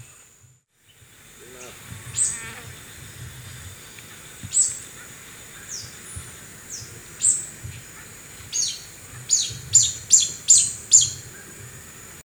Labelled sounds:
Yellow-margined Flatbill (Tolmomyias flavotectus)